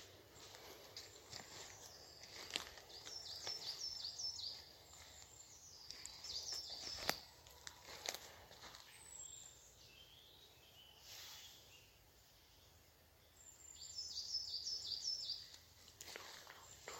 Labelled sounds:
Coal Tit (Periparus ater)
- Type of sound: song